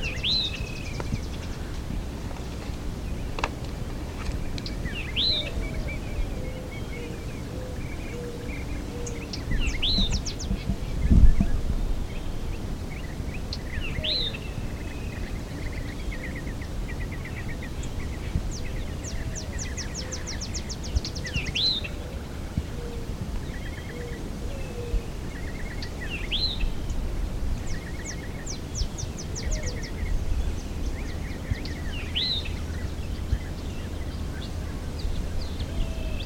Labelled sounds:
White-eyed Vireo (Vireo griseus)
- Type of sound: song